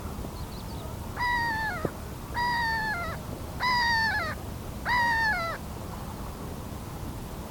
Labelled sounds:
Black-headed Gull (Chroicocephalus ridibundus)
- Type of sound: call, flight call
- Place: Encanyissada, Montsià (near Amposta), Tarragona, Catalunya, Spain
- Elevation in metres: 0
- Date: 2021-09-21 08:01